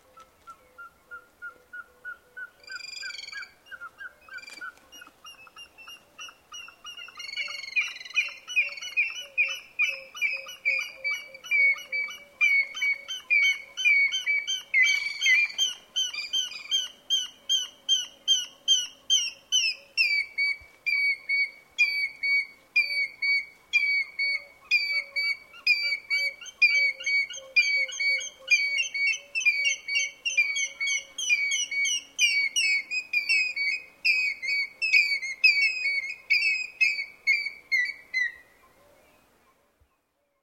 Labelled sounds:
African Grey Hornbill (Lophoceros nasutus)
- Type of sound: call, song
- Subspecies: nasutus
- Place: M'bengué, Savanes, Ivory Coast
- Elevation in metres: 360
- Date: 2017-12-04 10:00